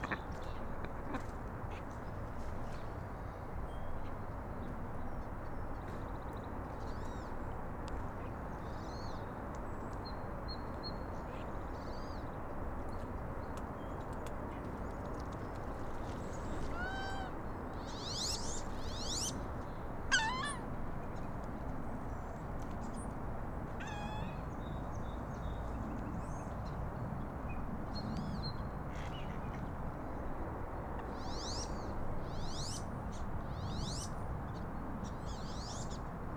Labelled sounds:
Wood Duck (Aix sponsa)
- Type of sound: call